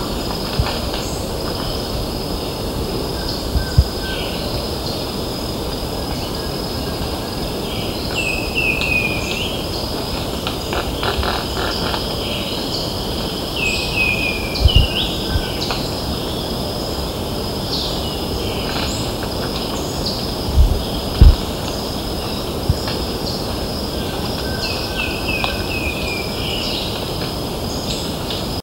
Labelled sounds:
Black-and-white Becard (Pachyramphus albogriseus)
- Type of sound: song